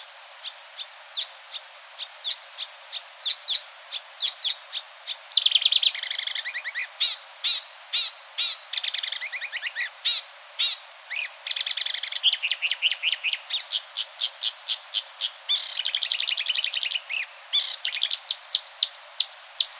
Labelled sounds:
Marsh Warbler (Acrocephalus palustris)